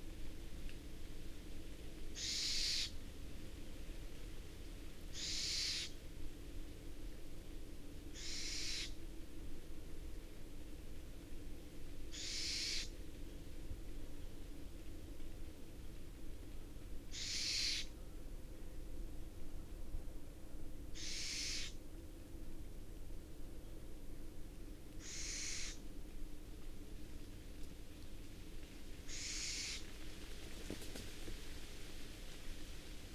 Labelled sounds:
Little Owl (Athene noctua)
- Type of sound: call